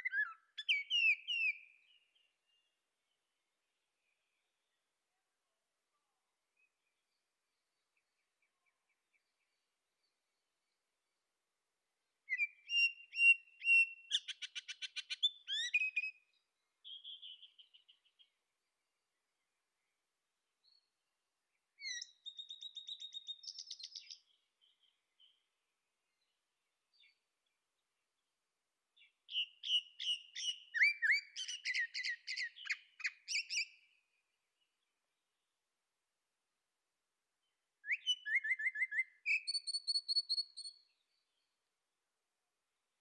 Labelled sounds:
Chinese Blackbird (Turdus mandarinus)
- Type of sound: song